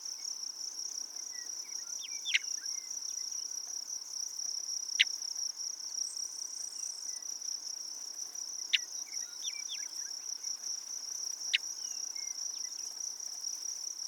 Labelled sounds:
Western Meadowlark (Sturnella neglecta)
- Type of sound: alarm call